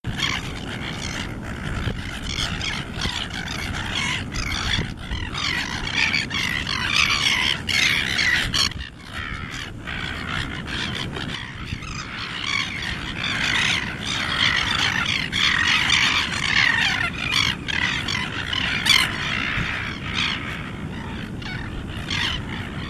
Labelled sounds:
Greater Crested Tern (Thalasseus bergii)
- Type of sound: call
- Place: Port Alfred (near Kenton-on-Sea), Western District, Eastern Cape, South Africa
- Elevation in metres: 0
- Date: 2015-02-24 08:24
- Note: Two short portions of the recording edited out due to strong wind interference